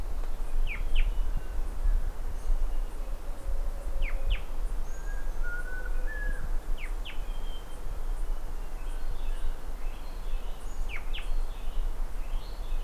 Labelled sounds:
Rufous-breasted Antpitta (Grallaricula leymebambae)
- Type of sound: call
- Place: Reserva Geobotánico Pululahua, Pichincha, Ecuador
- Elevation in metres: 2300
- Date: 2022-12-05 05:51